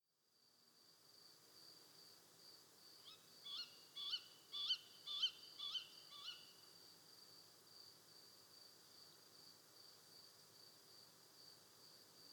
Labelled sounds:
Tawny Owl (Strix aluco)
- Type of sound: call
- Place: Baix Camp (near Riudecols), Tarragona, Catalunya, Spain
- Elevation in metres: 320
- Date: 2020-09-09 23:30
- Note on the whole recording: According to The Sound Approach's book Undiscovered Owls they are distance calls